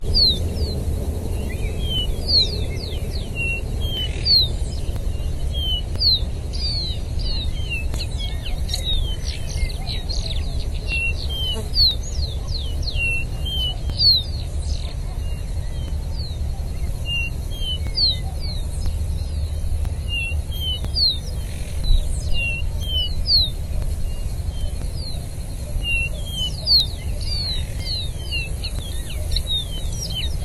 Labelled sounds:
Dark-throated Seedeater (Sporophila ruficollis)
- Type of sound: song
- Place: Salto, Salto, Uruguay
- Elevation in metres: 20
- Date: 2013-12-12 07:30